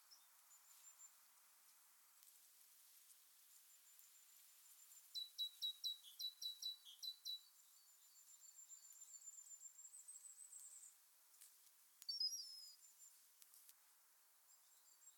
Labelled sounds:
Common Firecrest (Regulus ignicapilla)
- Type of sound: call, song, subsong
- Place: Beddington Farm, London, United Kingdom
- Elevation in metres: 30
- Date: 2021-03-27 08:38